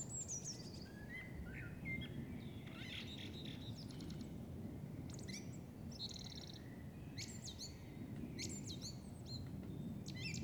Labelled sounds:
Common Blackbird (Turdus merula)
- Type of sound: song